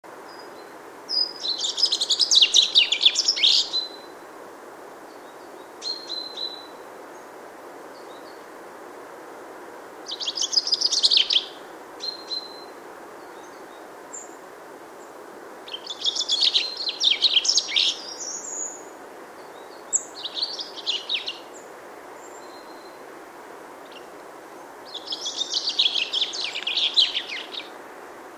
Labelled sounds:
Common Chaffinch (Fringilla coelebs)
- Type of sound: song
- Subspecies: coelebs
- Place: Blaricummer Heide, Blaricum, Netherlands
- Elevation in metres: 20
- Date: 2009-02-14 8:30
- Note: 'Plastic song' late winter